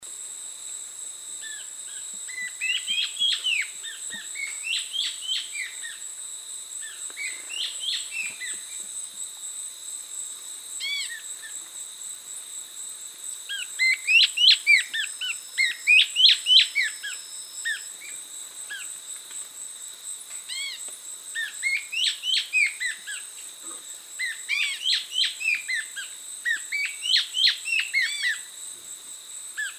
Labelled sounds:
Amazonian Streaked Antwren (Myrmotherula multostriata)
- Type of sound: stereotyped call
- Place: Pousada Thaimaçu. Rio São Benedito, Brazil
- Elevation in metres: 180
- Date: 2003-04-10 15:58
- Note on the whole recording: Several birds (at least 3 males and 2 females) vocalising after playback in vegetation overhanging the river. This vocalisation was seen to be sung by a male